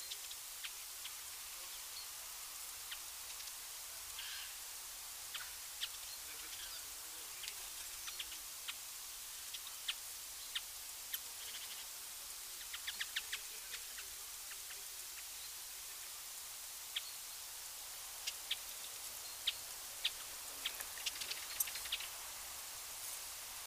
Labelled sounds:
Brambling (Fringilla montifringilla)
- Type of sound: call